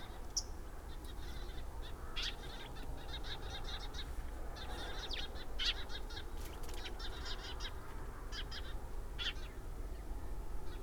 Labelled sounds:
Eurasian Tree Sparrow (Passer montanus)
- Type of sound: call